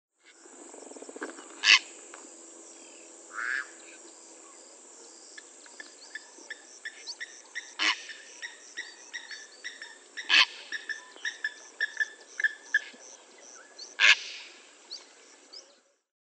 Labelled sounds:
Purple Heron (Ardea purpurea)
- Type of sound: flight call
- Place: Nylsvley Nature Reserve, Limpopo, South Africa
- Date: 2013-02-02 18:00